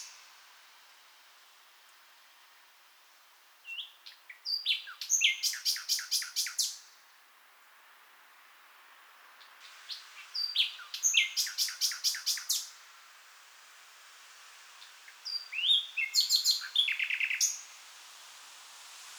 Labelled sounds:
Common Nightingale (Luscinia megarhynchos)
- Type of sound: song